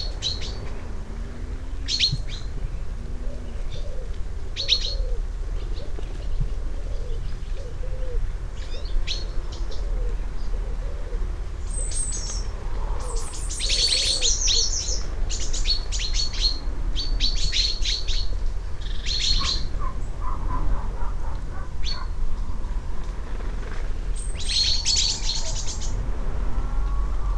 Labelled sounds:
Common Chaffinch (Fringilla coelebs)
- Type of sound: alarm call